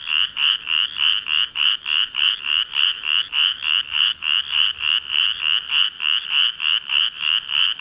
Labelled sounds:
Spotted Chorus Frog (Pseudacris clarkii)
- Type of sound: advertisement call
- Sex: male
- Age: adult
- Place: Cotulla, Dimmit County, Texas, United States
- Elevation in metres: 140
- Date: 2013-06-14 20:40
- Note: It had rained over 8 inches here in the preceding 3 days. This flooded creek area had the following species calling: Acris crepitans Pseudacris clarkii Ollotis nebulifer Anaxyrus speciosus Anaxyrus debilis Lithobates berlandieri Gastrophryne olivacea Scaphiopus couchii